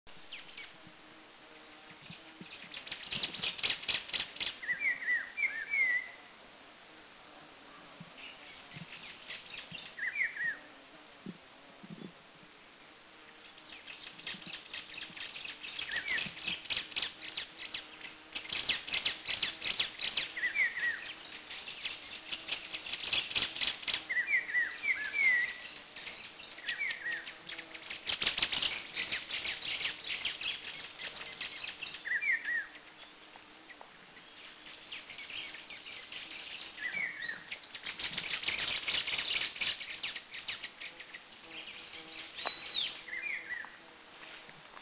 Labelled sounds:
Zamboanga Bulbul (Hypsipetes rufigularis)
- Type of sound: song
- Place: Baluno Station, Zamboanga Watershed, Mindanao, Philippines
- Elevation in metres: 760
- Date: 2011-09-04